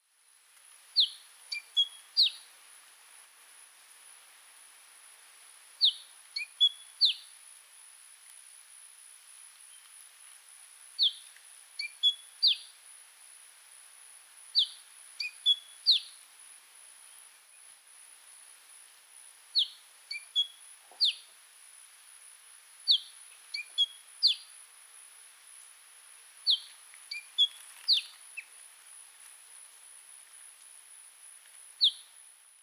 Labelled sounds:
Carmelite Sunbird (Chalcomitra fuliginosa)
- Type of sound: song
- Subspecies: aurea
- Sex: male
- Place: Lagune SW Ouidah, Atlantique, Benin
- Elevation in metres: 10
- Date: 2018-12-01 09:00
- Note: Singing from top of Avicennia mangrove on edge of lagoon